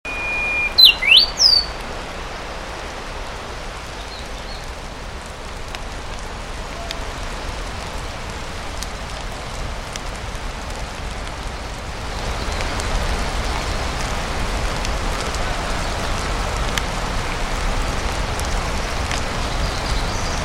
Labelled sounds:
Brown-flanked Bush Warbler (Horornis fortipes)
- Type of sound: song
- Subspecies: davidianus
- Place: Wuyipeng Research Station, Wolong, Sichuan, China
- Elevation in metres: 2100
- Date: 2016-05-22 10:30